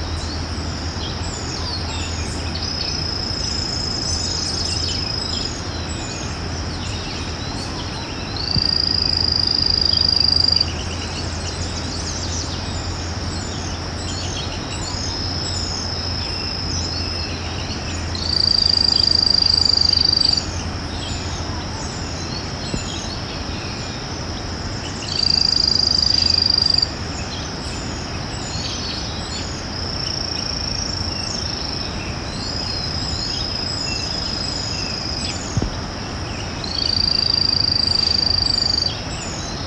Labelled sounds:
Violet-bellied Hummingbird (Chlorestes julie)